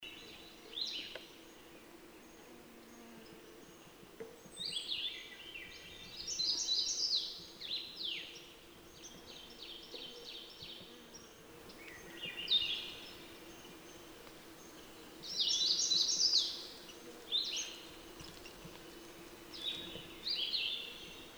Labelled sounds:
Blue-headed Vireo (Vireo solitarius)
- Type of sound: song
- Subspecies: solitarius
- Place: Beaver Lake Recreation Site, Liard Highway Km 10, British Columbia, Canada
- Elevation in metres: 550
- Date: 2014-06-15 07:21